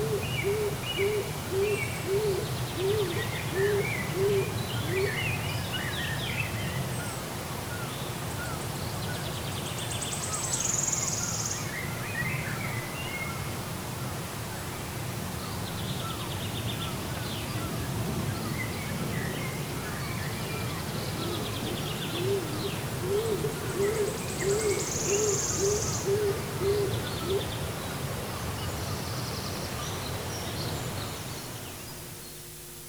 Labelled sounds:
Stock Dove (Columba oenas)
- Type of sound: song